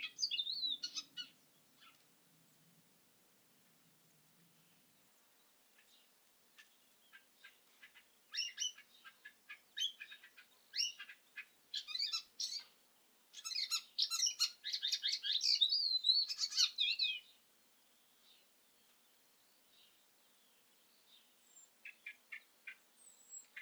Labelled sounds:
Icterine Warbler (Hippolais icterina)
- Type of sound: song